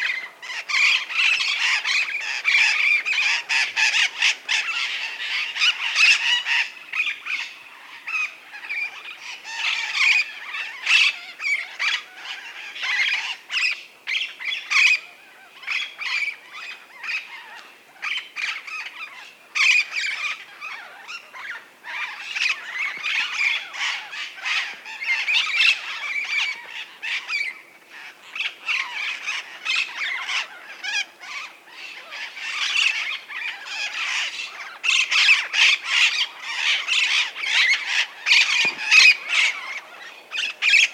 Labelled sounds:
Slender-billed Parakeet (Enicognathus leptorhynchus)